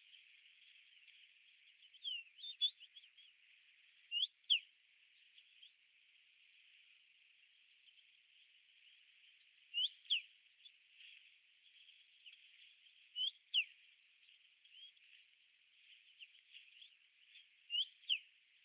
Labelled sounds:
Common Rosefinch (Carpodacus erythrinus)
- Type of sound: song